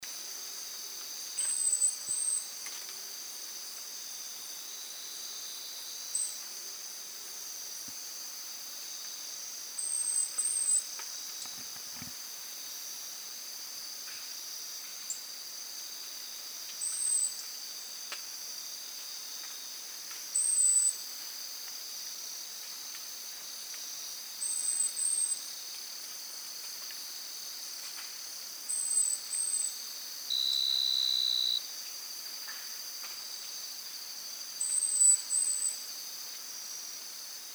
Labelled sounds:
Rufous-throated Flycatcher (Ficedula rufigula)
- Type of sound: call
- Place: Pos2-3 Route to Mekongga, Wawo, North Kolaka Regency, South East Sulawesi, Indonesia
- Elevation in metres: 700
- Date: 2020-09-16 11:49